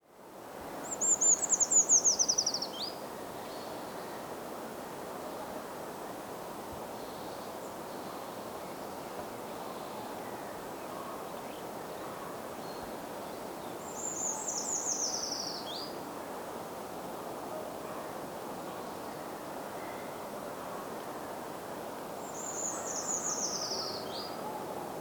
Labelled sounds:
Eurasian Treecreeper (Certhia familiaris)
- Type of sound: song
- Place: Kallvik, Helsinki, Uusimaa, Finland
- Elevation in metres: 0
- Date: 2022-03-29 8:00